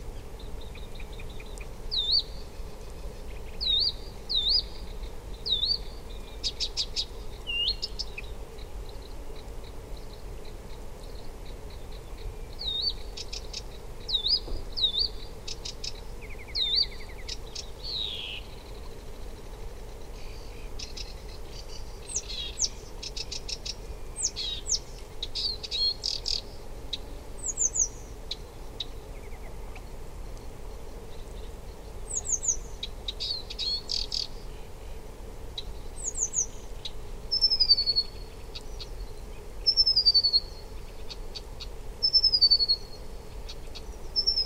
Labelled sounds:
Blyth's Reed Warbler (Acrocephalus dumetorum)